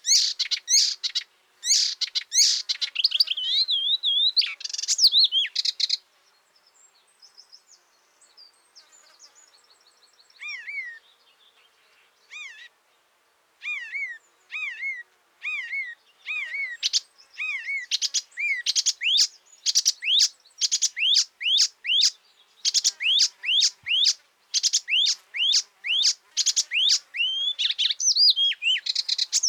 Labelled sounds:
Icterine Warbler (Hippolais icterina)
- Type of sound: song